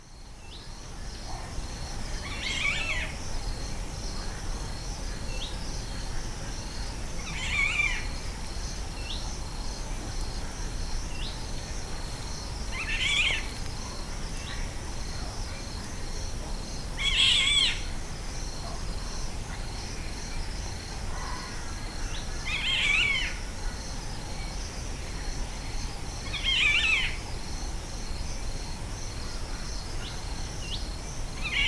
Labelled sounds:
African Golden Oriole (Oriolus auratus)
- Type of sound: call
- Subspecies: notatus
- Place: Simonga, Livingstone, Southern, Zambia
- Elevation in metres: 900
- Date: 2013-03-08 06:15
- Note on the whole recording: Call by female or young